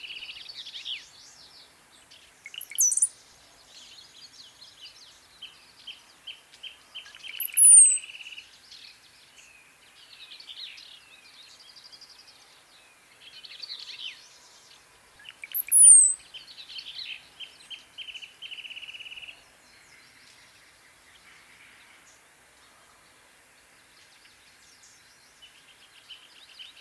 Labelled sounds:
Brown-headed Cowbird (Molothrus ater)
- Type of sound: song